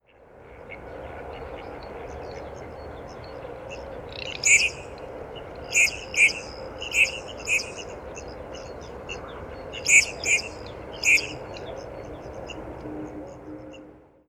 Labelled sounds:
Red-crested Pochard (Netta rufina)
- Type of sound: call
- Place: Toulon Hyères Airport (near Hyères), Var, Provence-Alpes-Côte d'Azur, France
- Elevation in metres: 0
- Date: 2021-04-21 08:03